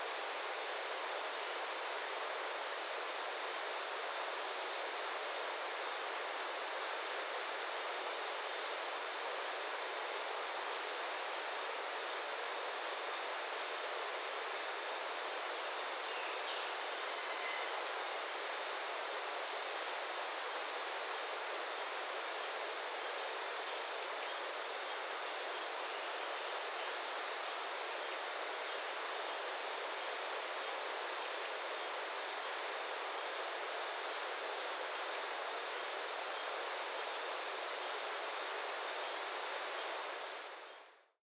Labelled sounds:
Chestnut-capped Brushfinch (Arremon brunneinucha)
- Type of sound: song